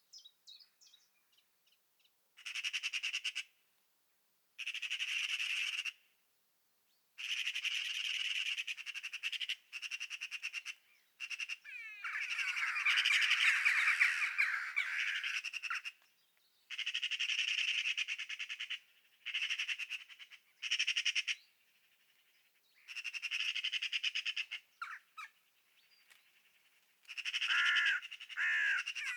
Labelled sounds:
Eurasian Magpie (Pica pica)
- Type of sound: call